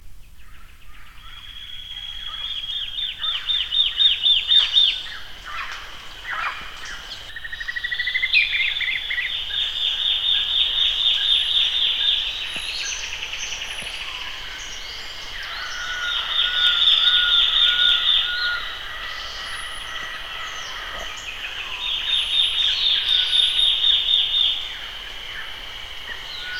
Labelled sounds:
Lemon-chested Greenlet (Hylophilus thoracicus)
- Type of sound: song
- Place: Lower Rio Caura area, Bolivar, Venezuela
- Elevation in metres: 50
- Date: 1997-03-25 08:30
- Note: ID certainty 80%. (Archiv. tape 57 side B track 21 seq. A)